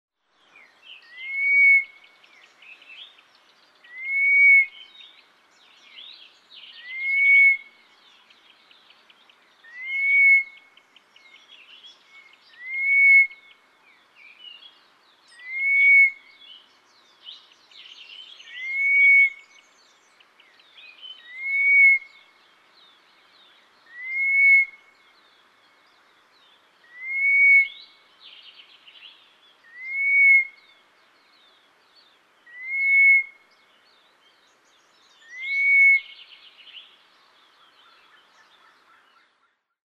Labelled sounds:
Southern Boubou (Laniarius ferrugineus)